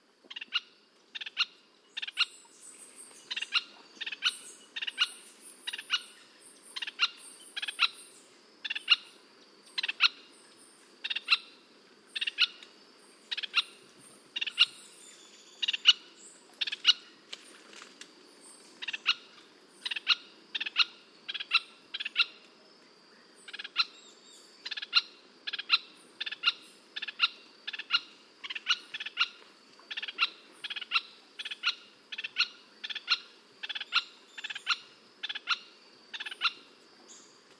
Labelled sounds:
Rufous-capped Spinetail (Synallaxis ruficapilla)
- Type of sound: call
- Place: Mata dos Caetés, Vargem Alta, Espírito Santo, Brazil
- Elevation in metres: 1200
- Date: 2017-03-23 09:00